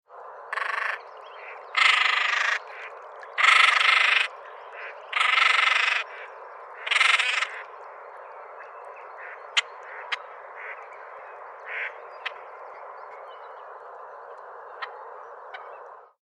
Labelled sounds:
Great Crested Grebe (Podiceps cristatus)
- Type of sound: call
- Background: (Achtergrond: Wilde Eend)
- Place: Scheldevallei Zevergem, Oost-Vlaanderen, Belgium
- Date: 2008-03-08 08:30